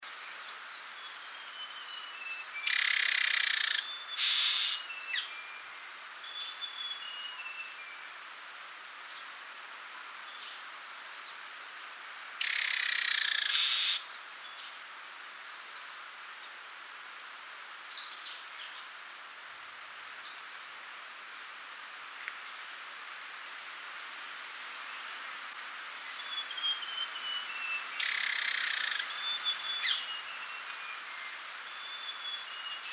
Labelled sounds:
Buff-banded Thicketbird (Cincloramphus bivittatus)
- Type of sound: call
- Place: about 2-3 km from the Indonesian border, East Timor
- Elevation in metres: 180
- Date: 2005-05-04
- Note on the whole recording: Previously uploaded on Avocet as AV4157